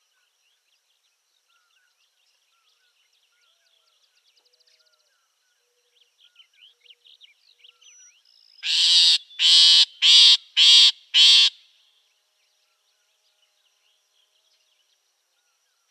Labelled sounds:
Loggerhead Shrike (Lanius ludovicianus)
- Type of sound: dawn calling